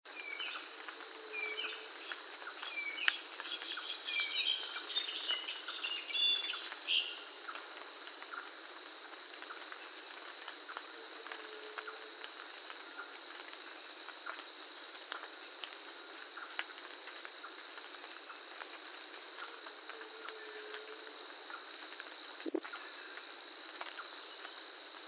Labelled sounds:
Grey-collared Becard (Pachyramphus major)
- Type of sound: song
- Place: Tamaulipas, Rancho del Cielo, Mexico
- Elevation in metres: 1100
- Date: 1989-08-15